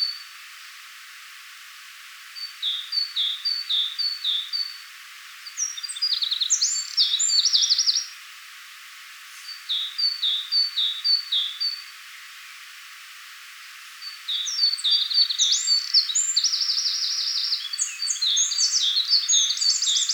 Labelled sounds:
Eurasian Wren (Troglodytes troglodytes)
- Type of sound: song